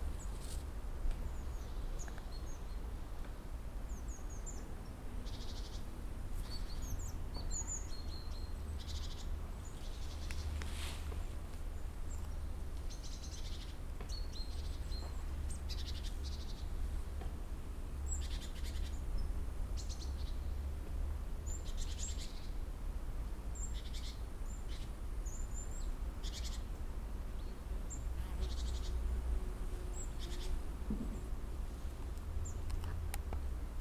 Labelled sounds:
Great Tit (Parus major)
- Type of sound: call